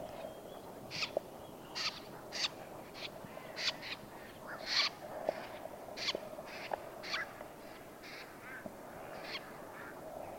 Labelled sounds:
Common Snipe (Gallinago gallinago)
- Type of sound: flight call
- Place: Baix Ebre (near L'Ampolla), Tarragona, Catalunya, Spain
- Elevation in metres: 0
- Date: 2022-11-21 16:00